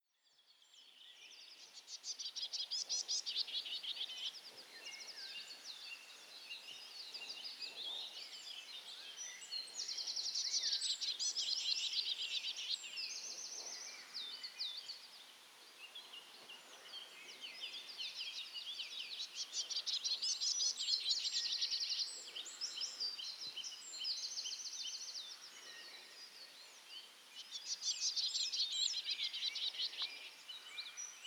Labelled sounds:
Willow Warbler (Phylloscopus trochilus)
- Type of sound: aberrant, song
- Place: Emst, Epe, Gelderland, Netherlands
- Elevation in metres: 40
- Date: 2017-04-19 07:17
- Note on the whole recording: Very strange song of a Willow Warbler... I have seen the bird and it looked completely normal